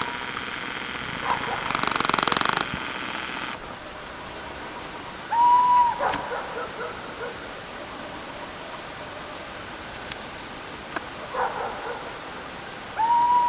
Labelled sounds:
Little Owl (Athene noctua)
- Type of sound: song